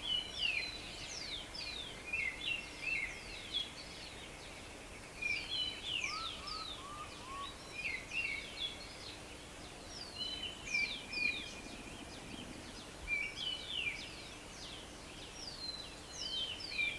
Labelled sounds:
Great Thrush (Turdus fuscater)